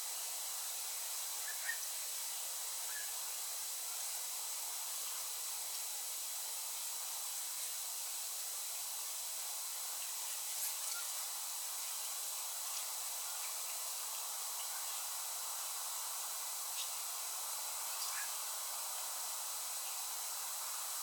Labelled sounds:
Eurasian Curlew (Numenius arquata)
- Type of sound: nocturnal flight call
- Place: Hov, Uppsala, Uppsala län, Sweden
- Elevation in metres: 30
- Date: 2022-04-11 02:49